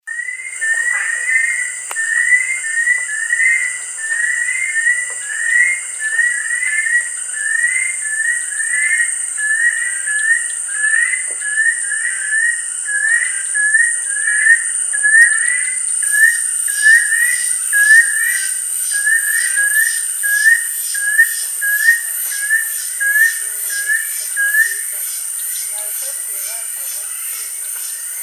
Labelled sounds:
Uniform Crake (Amaurolimnas concolor)
- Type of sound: song
- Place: Sacha Lodge, Sucumbios, Ecuador
- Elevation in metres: 240
- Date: 2015-02-18 18:30
- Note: Natural crepuscular song duet by unseen pair amid the buildings of the lodge at dusk. In understory with wet floor in cocha-side forest